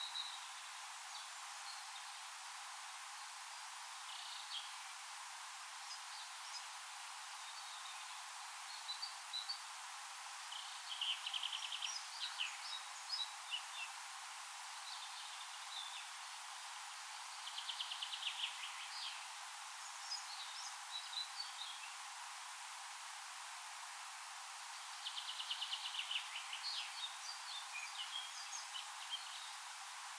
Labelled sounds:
Common Chaffinch (Fringilla coelebs)
- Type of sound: song